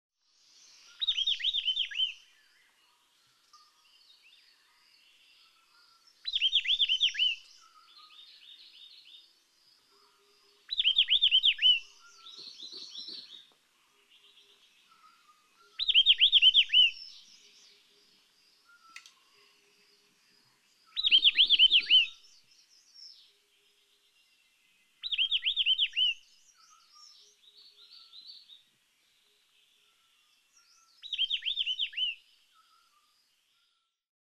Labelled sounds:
Tawny-breasted Wren-Babbler (Spelaeornis longicaudatus)
- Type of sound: song
- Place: Shilong - Cherrapunjee rd, Meghalaya, India
- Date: 2018-03-27 06:15